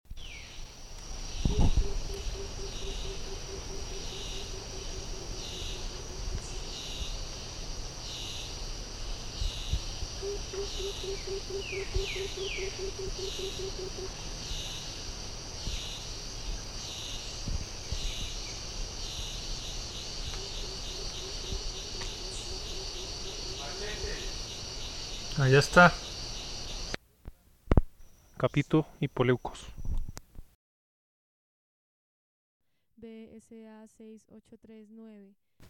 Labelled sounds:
White-mantled Barbet (Capito hypoleucus)
- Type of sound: song
- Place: Estación La Pradera (parte alta), Colombia
- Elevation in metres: 1450
- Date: 2001-07-21